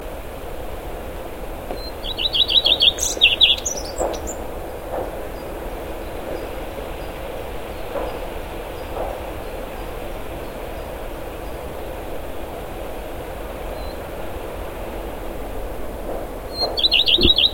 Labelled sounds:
Common Redstart (Phoenicurus phoenicurus)
- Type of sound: song
- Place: Oostduinen, Meijendel, Den Haag, Netherlands
- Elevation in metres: 0
- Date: 2011-04-25 15:00
- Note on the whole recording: 8m up in a tree. seen well. same indiv. as previous XCnr